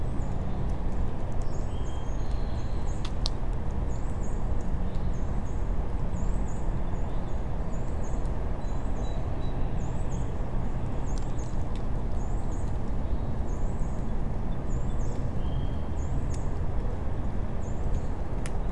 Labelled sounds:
Black-and-white Warbler (Mniotilta varia)
- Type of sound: song
- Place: Asheville, Buncombe County, North Carolina, United States
- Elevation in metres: 750
- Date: 2021-02-15 07:30